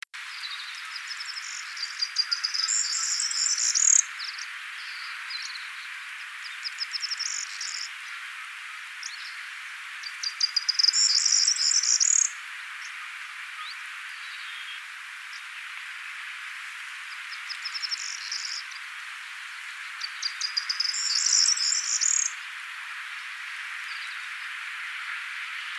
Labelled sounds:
Corn Bunting (Emberiza calandra)
- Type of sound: song
- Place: Los Rodeos, Tenerife, Canary Islands, Spain
- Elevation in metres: 500
- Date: 2010-03-10 14:21